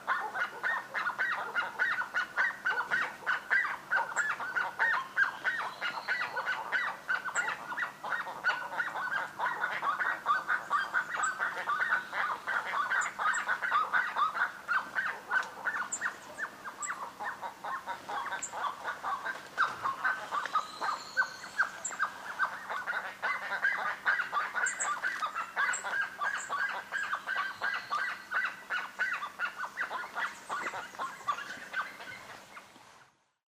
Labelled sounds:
Andean Guan (Penelope montagnii)
- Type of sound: Call